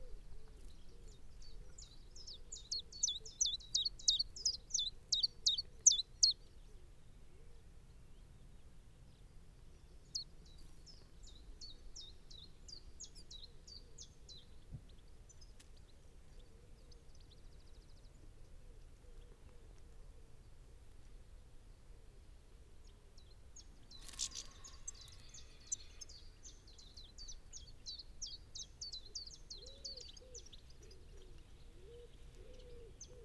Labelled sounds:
Common Chiffchaff (Phylloscopus collybita)
- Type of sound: song
- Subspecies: collybita
- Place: Ryedale District (near West Lutton), North Yorkshire, England, United Kingdom
- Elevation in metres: 100
- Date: 2022-03-27 08:38